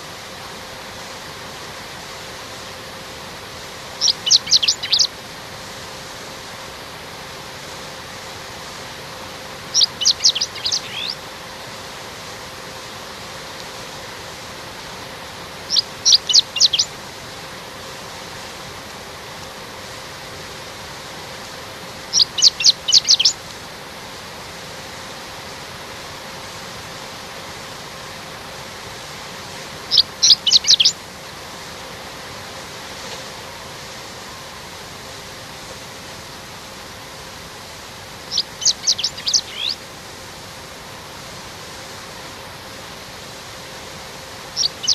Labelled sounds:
Correndera Pipit (Anthus correndera)
- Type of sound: song